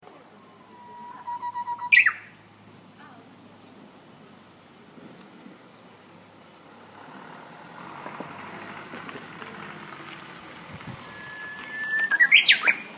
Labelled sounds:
Japanese Bush Warbler (Horornis diphone)
- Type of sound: song
- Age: adult
- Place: Arashiyama Monkey Park Iwatayama (near Kyoto), Kyoto, Japan
- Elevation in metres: 40
- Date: 2016-04-04 17:09
- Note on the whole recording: Singing explosively along tourist path. Recorded with iPhone SE